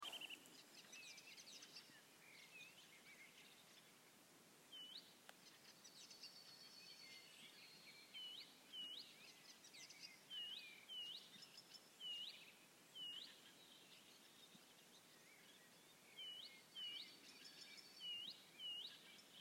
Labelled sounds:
Marsh Warbler (Acrocephalus palustris)
- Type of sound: song
- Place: Nordmaling Municipality, Västerbottens län, Sweden
- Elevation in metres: 60
- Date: 2018-06-10 01:10